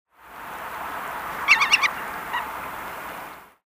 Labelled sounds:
Willet (Tringa semipalmata)
- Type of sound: flight call
- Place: Tijuana Slough NWR, trail from south end of 5th street, Imperial Beach, California, United States
- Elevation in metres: 0
- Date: 2017-02-02 08:06